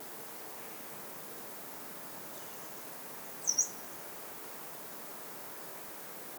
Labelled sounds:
European Robin (Erithacus rubecula)
- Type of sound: call
- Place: Ida Gerhard, Netherlands
- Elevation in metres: 10
- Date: 2022-11-06 07:01
- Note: sounds very much like a Yellow-browed Warbler!